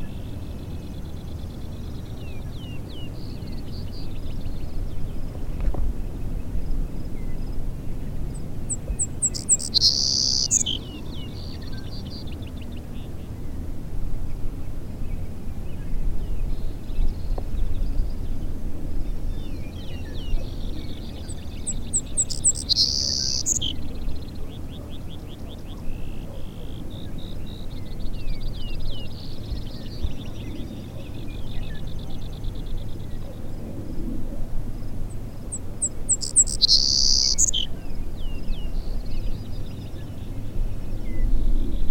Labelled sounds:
Savannah Sparrow (Passerculus sandwichensis)
- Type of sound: song